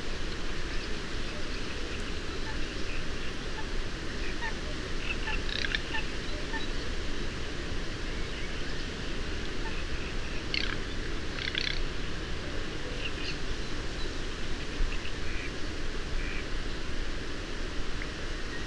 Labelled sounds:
Garganey (Spatula querquedula)
- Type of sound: call